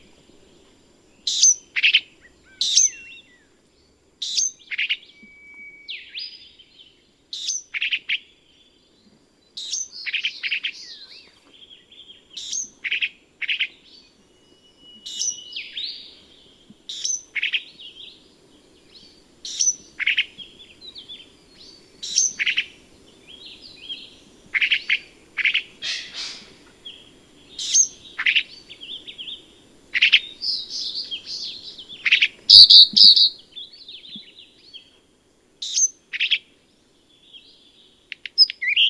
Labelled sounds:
Firethroat (Calliope pectardens)
- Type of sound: song
- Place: Jiuding Shan, Sichuan, China
- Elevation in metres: 2685
- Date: 2013-05-14 10:30